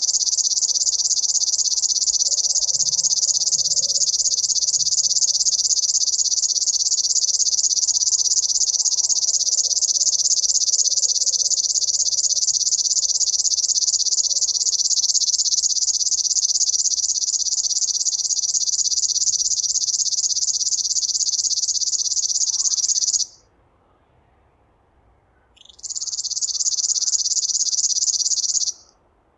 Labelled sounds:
River Warbler (Locustella fluviatilis)
- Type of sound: song